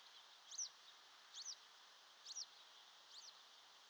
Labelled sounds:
Western Yellow Wagtail (Motacilla flava)
- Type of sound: call
- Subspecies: iberiae
- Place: El Tarragonès (near Vila-seca), Tarragona, Catalunya, Spain
- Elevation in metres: 30
- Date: 2019-04-09 09:30